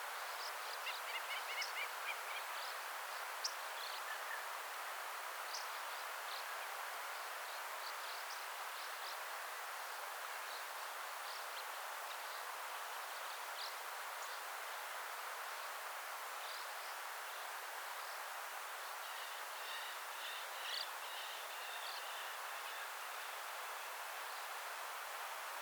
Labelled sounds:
Chilean Swallow (Tachycineta leucopyga)
- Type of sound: call